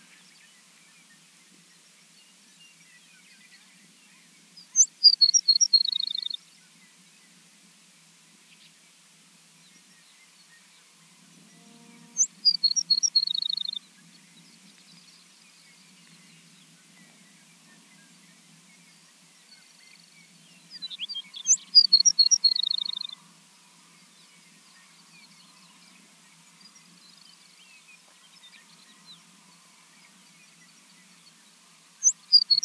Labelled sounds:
Baird's Sparrow (Centronyx bairdii)
- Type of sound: song